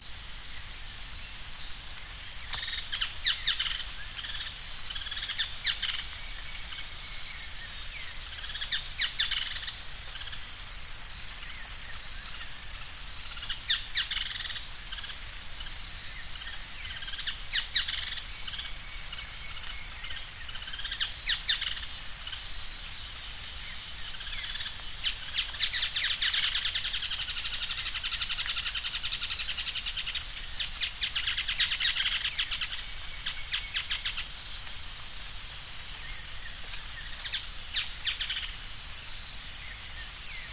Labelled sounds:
Striated Softtail (Thripophaga macroura)
- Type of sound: duet
- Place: Boa Nova humid area, Bahia, Brazil
- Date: 2004-02-05 05:00
- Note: ID certainty 100%. (Archiv. tape 307 side A track 45 seq. A)